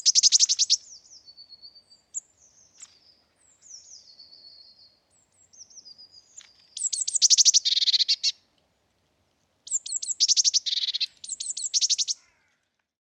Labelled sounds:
Eurasian Blue Tit (Cyanistes caeruleus)
- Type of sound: call